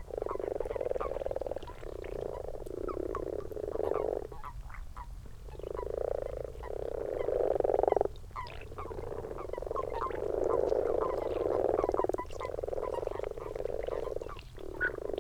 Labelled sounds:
Common Frog (Rana temporaria)
- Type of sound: advertisement call